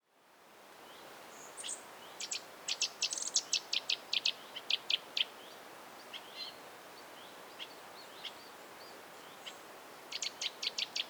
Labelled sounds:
Eurasian Nuthatch (Sitta europaea)
- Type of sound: call
- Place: Aiaste, Kanepi Parish, Põlva maakond, Estonia
- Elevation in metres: 190
- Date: 2023-07-16 06:30